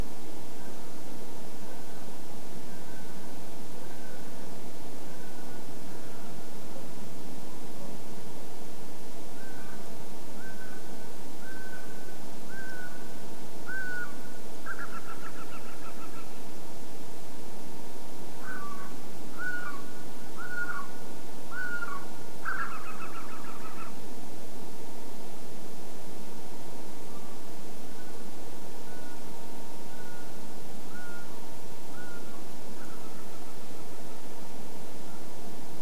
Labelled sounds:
Great Spotted Cuckoo (Clamator glandarius)
- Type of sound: nocturnal flight call
- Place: Beaumont-lès-Valence, Drôme, Auvergne-Rhône-Alpes, France
- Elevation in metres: 150
- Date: 2020-04-13 03:08